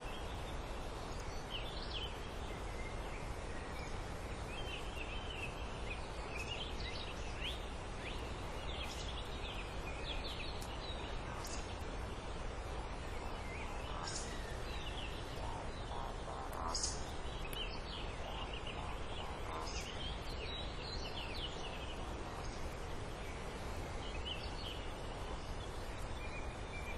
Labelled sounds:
Eurasian Woodcock (Scolopax rusticola)
- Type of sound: flight call, song
- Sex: male
- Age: adult
- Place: Prášily, Klatovy District, Plzeň Region, Czech Republic
- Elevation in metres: 850
- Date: 2020-05-28 21:30